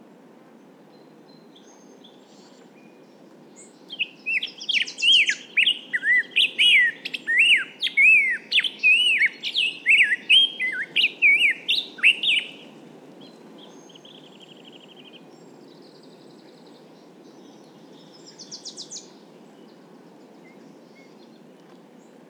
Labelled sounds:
Black-headed Grosbeak (Pheucticus melanocephalus)
- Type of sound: song